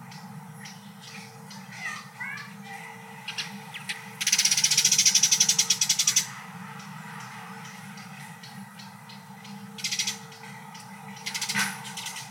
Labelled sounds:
Eurasian Tree Sparrow (Passer montanus)